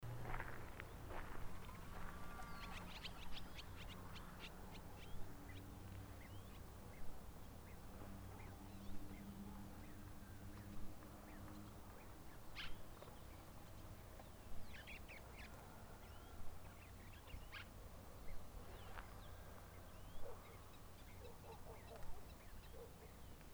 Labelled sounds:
Barn Swallow (Hirundo rustica)
- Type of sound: call
- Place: Abra Pampa, Jujuy, Argentina
- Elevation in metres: 3500
- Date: 2012-02-13 08:00